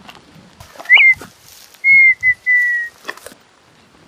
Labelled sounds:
Red-winged Tinamou (Rhynchotus rufescens)
- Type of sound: song
- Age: adult
- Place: Reserva do Setor Sítio de Recreio Caraíbas-Goiânia, Goiás, Brazil
- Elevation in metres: 750
- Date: 2020-09-08 9:51